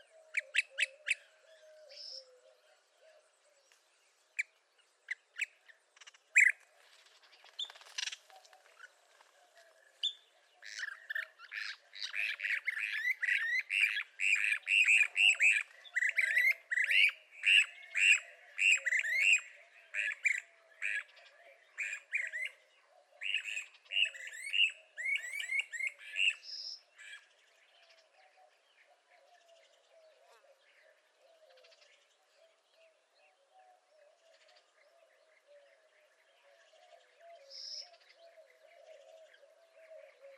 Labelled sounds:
Brown-crested Flycatcher (Myiarchus tyrannulus)
- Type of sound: call